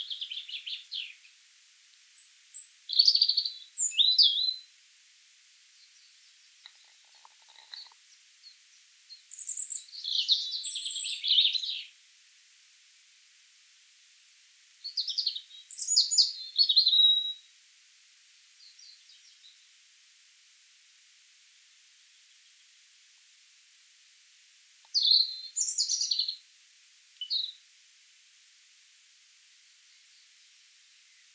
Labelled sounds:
European Robin (Erithacus rubecula)
- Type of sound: song